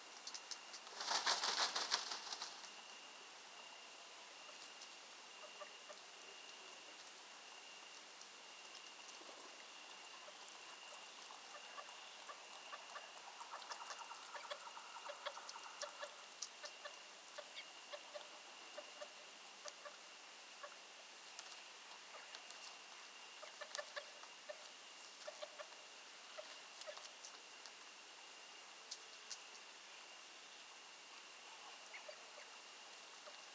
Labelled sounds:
Griffon Vulture (Gyps fulvus)
- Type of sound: call, wing noise
- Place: Parque Nacional de Monfragüe (near Torrejón el Rubio), Cáceres, Extremadura, Spain
- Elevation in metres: 260
- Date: 2018-07-01 07:00